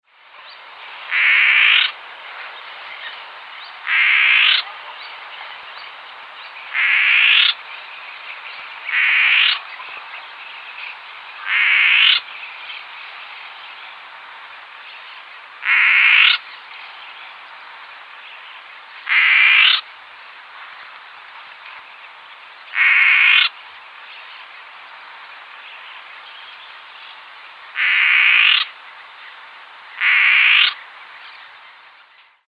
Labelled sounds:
Rufous-capped Antshrike (Thamnophilus ruficapillus)
- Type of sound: song
- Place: El Cazador, Escobar, Buenos Aires, Argentina
- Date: 2002-06-17